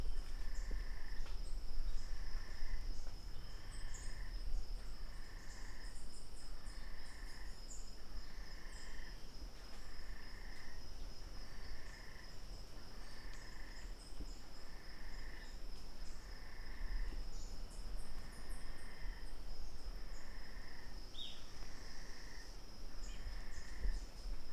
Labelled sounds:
Stiles's Tapaculo (Scytalopus stilesi)
- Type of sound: song
- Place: RNA Arrierito Antioqueño, Anorí, Antioquia, Colombia
- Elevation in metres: 1650
- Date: 2011-01-28 14:40
- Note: song from a very distant bird